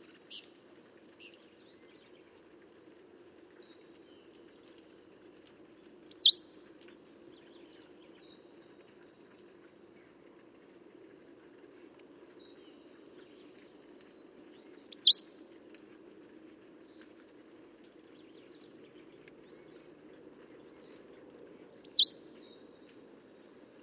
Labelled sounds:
Serra Finch (Embernagra longicauda)
- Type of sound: song